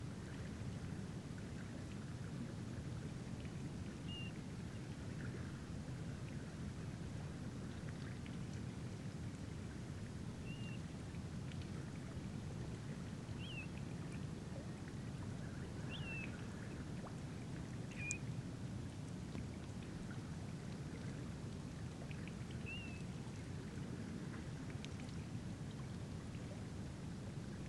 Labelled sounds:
European Golden Plover (Pluvialis apricaria)
- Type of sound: nocturnal flight call
- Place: Ballyvoge, Cork, County Cork, Ireland
- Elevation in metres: 50
- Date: 2022-02-03 00:07